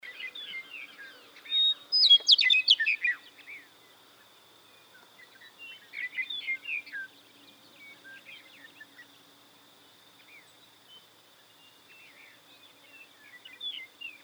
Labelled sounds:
Western Meadowlark (Sturnella neglecta)
- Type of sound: song
- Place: Madera, Madera, Chihuahua, Mexico
- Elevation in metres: 2000
- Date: 2013-08-11 07:12
- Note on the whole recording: Individual No 5 recorded here